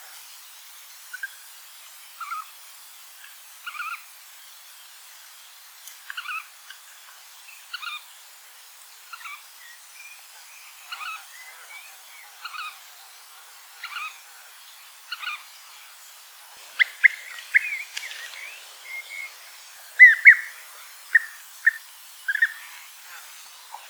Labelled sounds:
European Bee-eater (Merops apiaster)